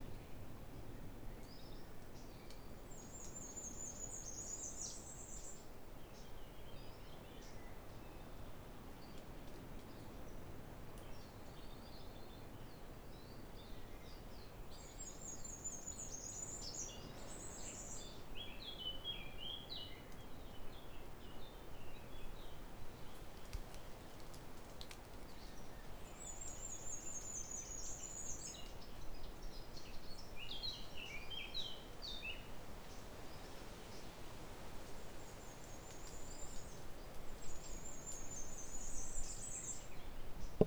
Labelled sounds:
Goldcrest (Regulus regulus)
- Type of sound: song
- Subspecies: sanctaemariae
- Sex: male
- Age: adult
- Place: Barreiro da Faneca, Vila do Porto, Azores, Portugal
- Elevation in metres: 220
- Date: 2023-04-30 14:21